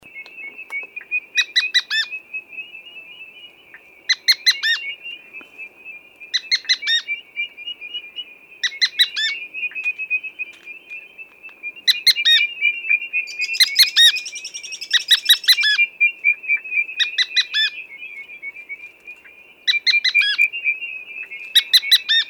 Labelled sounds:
Rusty-headed Spinetail (Synallaxis fuscorufa)
- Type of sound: song
- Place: San Lorenzo Ridge, Santa Marta Mts, Magdalena, Colombia
- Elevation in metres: 2590
- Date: 2012-04-15 07:52
- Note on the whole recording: In dense bushes beside the road